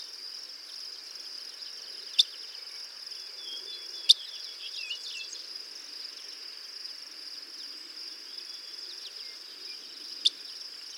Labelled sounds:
Dickcissel (Spiza americana)